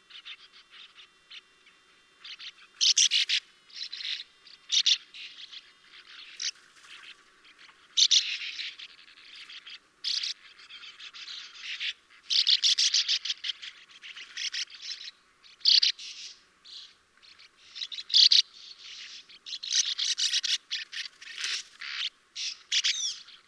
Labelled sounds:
Sand Martin (Riparia riparia)
- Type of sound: call